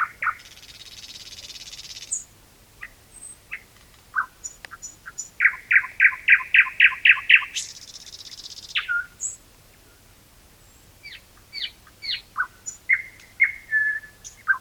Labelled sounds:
Thrush Nightingale (Luscinia luscinia)
- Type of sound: song